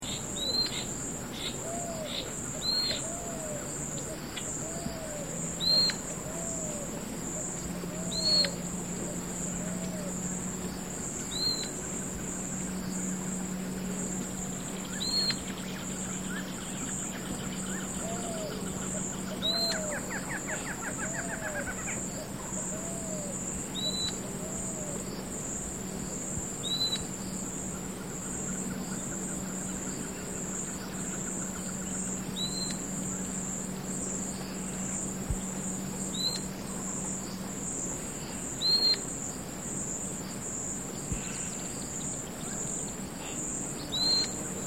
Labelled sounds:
Southern Beardless Tyrannulet (Camptostoma obsoletum)
- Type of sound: call
- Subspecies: cinerascens
- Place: Flor d'Oro, Noel Kempff Mercado NP, Santa Cruz, Bolivia
- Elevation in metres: 200
- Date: 1993-04-08 7:00
- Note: Certainty: 90%